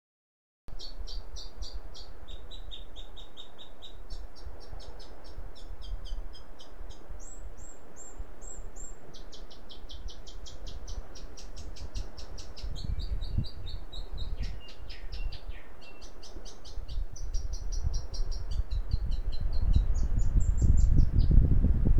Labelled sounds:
South Island Robin (Petroica australis)
- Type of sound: song
- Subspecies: australis
- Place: Otaki, Marlborough District, Marlborough, New Zealand
- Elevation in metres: 30
- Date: 2015-10-17 07:30